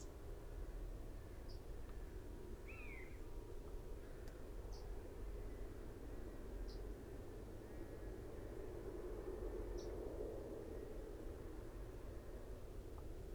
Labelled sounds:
Common Buzzard (Buteo buteo)
- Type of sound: call, flight call
- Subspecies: buteo
- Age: adult
- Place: Ryedale District (near Helperthorpe), North Yorkshire, England, United Kingdom
- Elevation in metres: 80
- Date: 2021-10-23 07:40